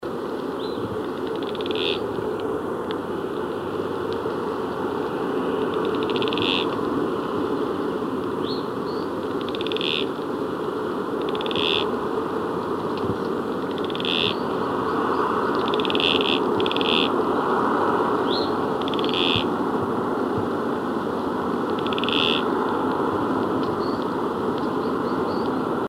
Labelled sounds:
Chestnut-crested Cotinga (Ampelion rufaxilla)
- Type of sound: song
- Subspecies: rufaxilla
- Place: Amazonas: Florida (Pomacochas) 31 km N Pedro Ruiz, Peru
- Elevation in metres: 2200
- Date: 2000-01-24 08:30